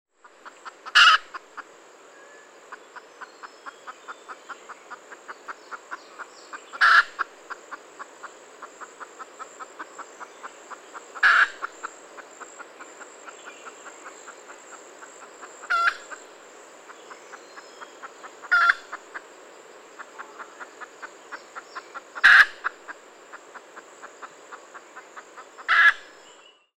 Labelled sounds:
Red Junglefowl (Gallus gallus)
- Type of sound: call
- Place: River side, Nameri National Park, Assam, India
- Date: 2018-04-07 09:00
- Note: Female with chicks